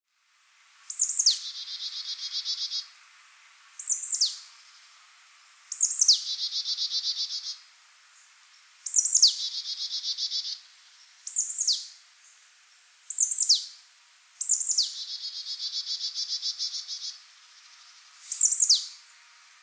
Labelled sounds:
Marsh Tit (Poecile palustris)
- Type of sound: alarm call, call
- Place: Naturpark Stromberg-Heuchelberg, Baden-Württemberg, Germany
- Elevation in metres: 300
- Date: 2014-10-15
- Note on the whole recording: Static alarm for several minutes in brush close to forest edge, reason unknown. Then heavily breathing jogger (sounds even worse after use of highpass filter...) seems to scare off danger, and Marsh Tit calms down. Early evening